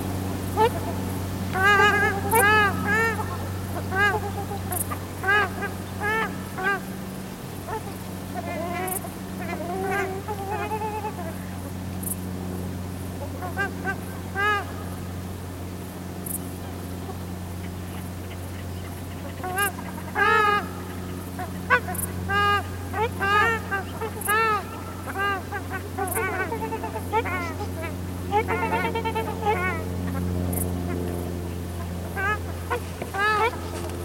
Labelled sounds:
Ruddy Shelduck (Tadorna ferruginea)